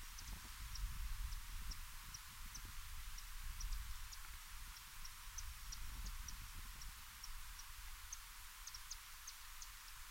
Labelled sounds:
Verdin (Auriparus flaviceps)
- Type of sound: song